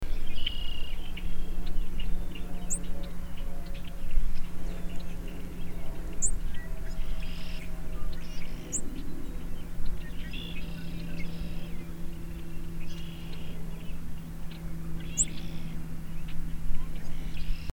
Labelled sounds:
Vesper Sparrow (Pooecetes gramineus)
- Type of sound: flight call
- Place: Elsen's Hill, DuPage County, Illinois, United States
- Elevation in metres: 240
- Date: 2017-04-11 07:34